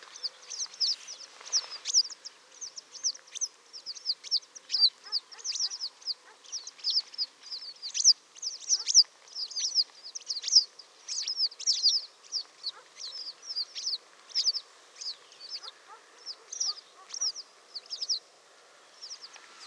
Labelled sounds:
Western Yellow Wagtail (Motacilla flava)
- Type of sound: flight call
- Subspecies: flava
- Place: Davron, Yvelines, Île-de-France, France
- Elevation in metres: 110
- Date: 2020-09-20 07:30